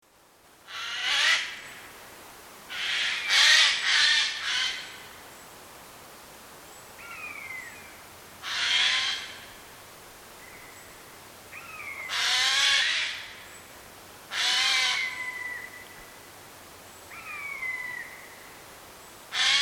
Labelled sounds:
Eurasian Jay (Garrulus glandarius)
- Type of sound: alarm call
- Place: Dobravica, Ig, Ljubljana, Slovenia
- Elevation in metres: 380
- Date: 2020-09-07 12:30